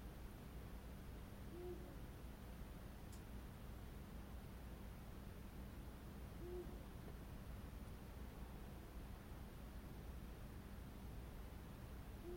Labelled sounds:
Eurasian Eagle-Owl (Bubo bubo)
- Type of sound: call